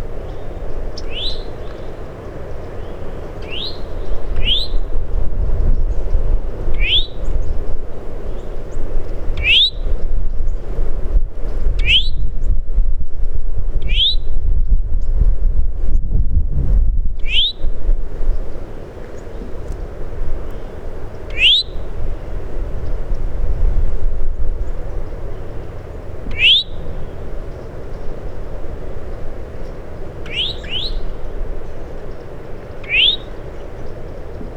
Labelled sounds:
Eastern Towhee (Pipilo erythrophthalmus)
- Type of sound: call